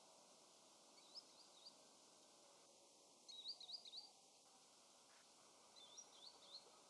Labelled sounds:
Green Sandpiper (Tringa ochropus)
- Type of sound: call, flight call, nocturnal flight call
- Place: Sainte-Feyre, Creuse, Nouvelle-Aquitaine, France
- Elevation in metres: 440
- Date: 2020-07-28 05:43